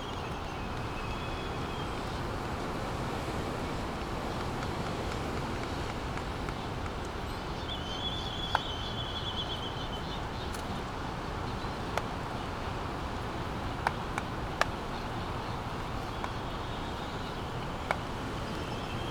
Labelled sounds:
Laysan Albatross (Phoebastria immutabilis)
- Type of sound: display